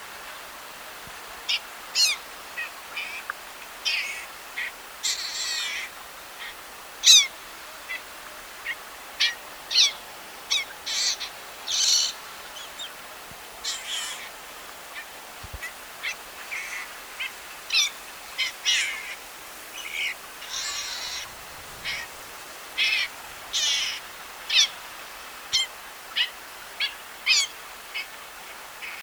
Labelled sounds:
Trumpeter Finch (Bucanetes githagineus)
- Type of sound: call